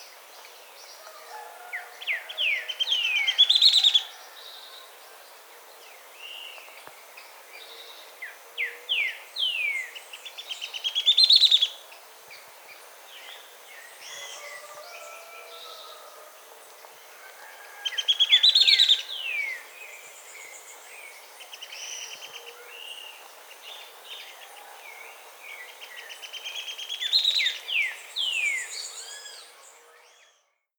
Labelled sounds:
Mouse-colored Tyrannulet (Phaeomyias murina)
- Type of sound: song
- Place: Mana Dulce, Cundinamarca, Colombia
- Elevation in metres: 380
- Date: 2020-03-25 07:30